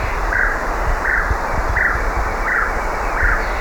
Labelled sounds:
Tawny-breasted Tinamou (Nothocercus julius)
- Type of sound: Song
- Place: Yanacocha Reserve, Pichincha, Ecuador
- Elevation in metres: 3500
- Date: 1996-11-10
- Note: Isolated portion of song from previous cut (#9840)